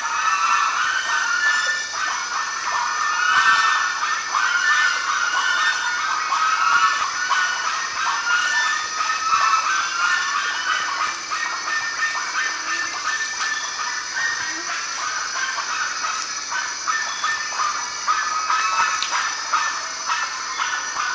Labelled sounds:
Cauca Guan (Penelope perspicax)
- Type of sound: alarm call